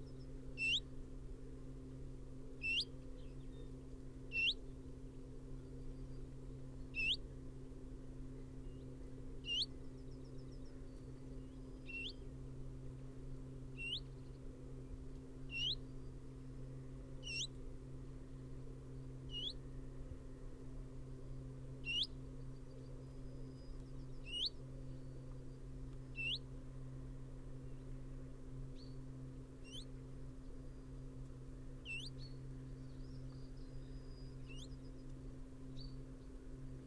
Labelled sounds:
Willow Warbler (Phylloscopus trochilus)
- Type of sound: call